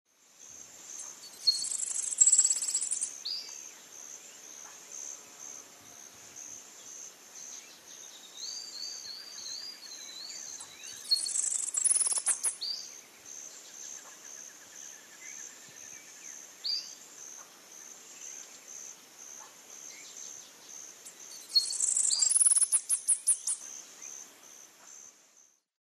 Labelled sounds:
Slate-colored Seedeater (Sporophila schistacea)
- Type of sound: song
- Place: Nicaragua El Rama, Nicaragua
- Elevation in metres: 0